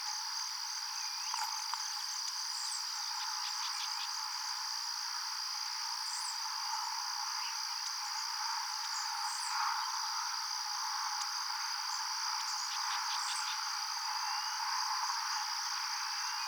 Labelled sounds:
Lesser Grass Finch (Emberizoides ypiranganus)
- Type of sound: song
- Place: ESEC de Itirapina, Itirapina, São Paulo, Brazil
- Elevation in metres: 750
- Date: 2019-12-28 07:00